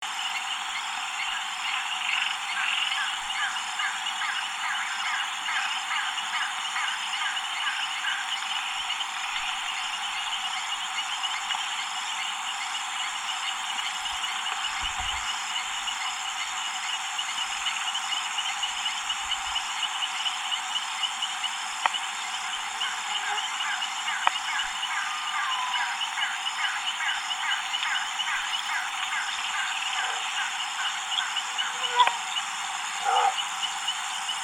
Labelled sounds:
Giant Snipe (Gallinago undulata)
- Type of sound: alarm call
- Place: Água Clara, Mato Grosso do Sul, Brazil
- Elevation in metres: 320
- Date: 2013-11-07 19:30
- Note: FCF2360 - Fonoteca Casa da Floresta